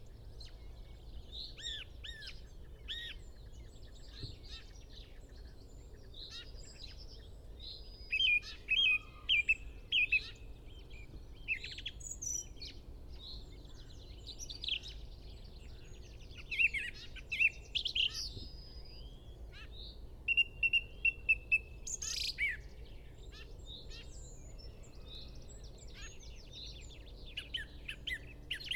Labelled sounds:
Song Thrush (Turdus philomelos)
- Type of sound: song